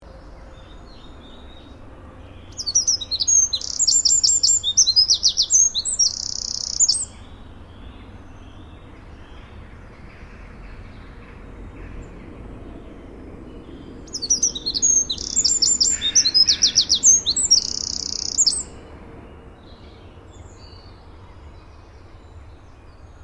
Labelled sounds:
Eurasian Wren (Troglodytes troglodytes)
- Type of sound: song
- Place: Panbos, Katwijk, Zuid-Holland, Netherlands
- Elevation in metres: 0
- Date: 2009-03-14